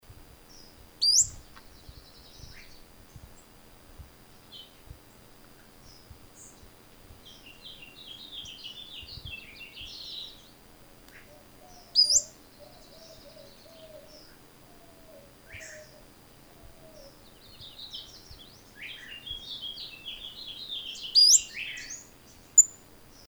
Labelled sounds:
Pacific-slope Flycatcher (Empidonax difficilis)
- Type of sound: call
- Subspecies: difficilis
- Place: San Bernardino National Wildlife Refuge, Cochise County, Arizona, United States
- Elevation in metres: 1100
- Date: 2011-05-11 09:34